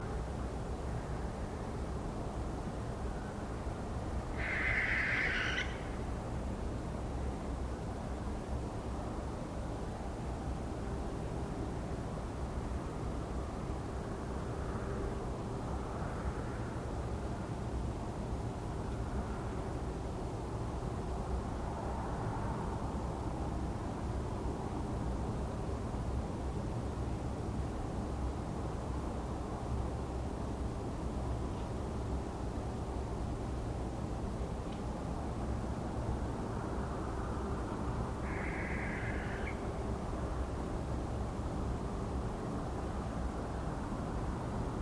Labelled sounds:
Western Barn Owl (Tyto alba)
- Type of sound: call
- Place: Driel, Overbetuwe, Gelderland, Netherlands
- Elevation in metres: 10
- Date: 2016-11-01 04:00
- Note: automatically recorded at night